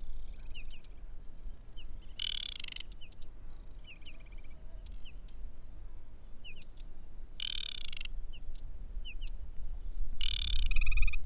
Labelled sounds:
Aquatic Warbler (Acrocephalus paludicola)
- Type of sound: song